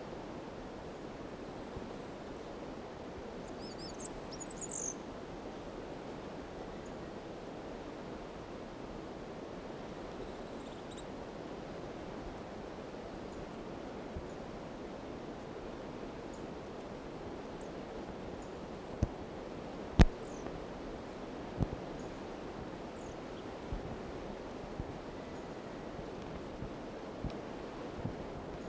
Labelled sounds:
Mountain Wren (Troglodytes solstitialis)